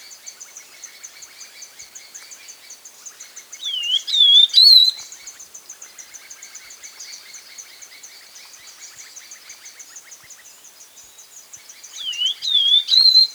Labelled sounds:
Bar-throated Minla (Actinodura strigula)
- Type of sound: song
- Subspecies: castanicauda
- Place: Doi Inthanon National Park, Summit, Thailand
- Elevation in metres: 2500
- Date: 1986-01-24 09:15
- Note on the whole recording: Several birds in tall, dense undergrowth. Same birds as XC667758